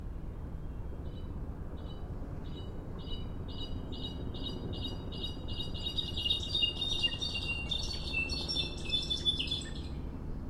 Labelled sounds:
Brown-backed Solitaire (Myadestes occidentalis)
- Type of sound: song
- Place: Mex DF entrance Desierto de los Leones, Mexico
- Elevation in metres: 2900
- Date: 2016-06-22 09:00